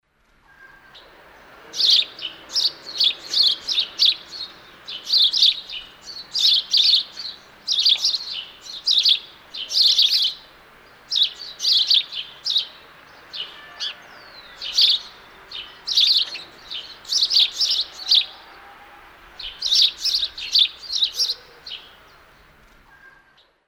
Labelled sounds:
House Sparrow (Passer domesticus)
- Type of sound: call, song, songs, calls
- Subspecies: domesticus
- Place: Loja: Loja Town, Ecuador
- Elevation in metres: 2100